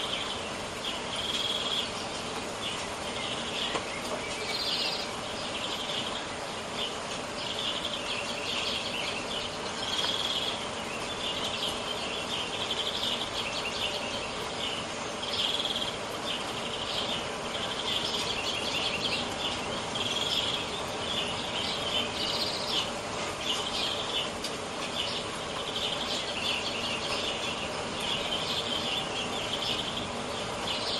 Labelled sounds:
Song Thrush (Turdus philomelos)
- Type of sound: song